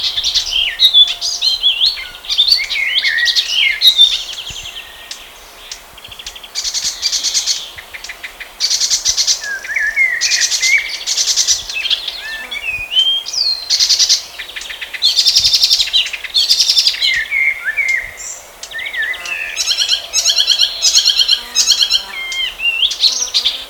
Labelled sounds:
Icterine Warbler (Hippolais icterina)
- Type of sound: song
- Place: Beijershamn, Öland, Sweden
- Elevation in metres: 0
- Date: 2018-06-10 10:30